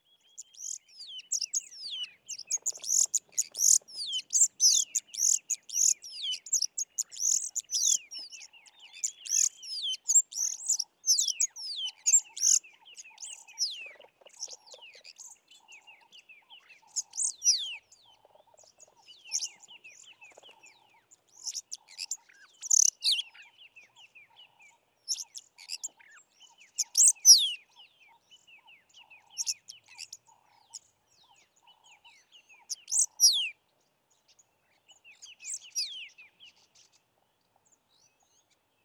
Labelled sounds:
Fiscal Flycatcher (Melaenornis silens)